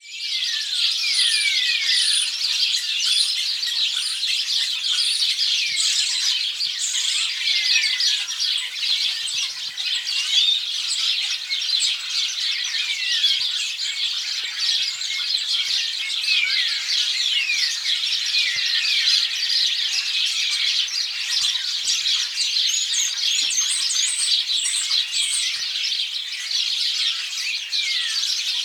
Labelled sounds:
Common Starling (Sturnus vulgaris)
- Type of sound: call, subsong
- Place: Acquapendente, Province of Viterbo, Lazio, Italy
- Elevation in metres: 400
- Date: 2024-02-19 17:30
- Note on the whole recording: Roost with Italian Sparrows